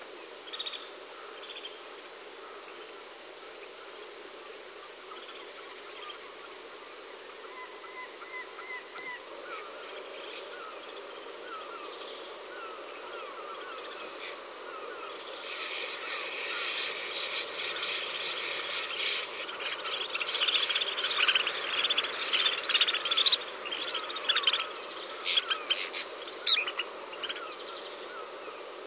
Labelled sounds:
Snow Bunting (Plectrophenax nivalis)
- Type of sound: call, flight call
- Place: Straumsbukta SNI, Norway
- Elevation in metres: 10
- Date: 2014-04-07 05:00
- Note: BT-EM172 mic (Stereo setup) PIP Plug-in Power mounted in parabola. Recorded all night with Zoom H4n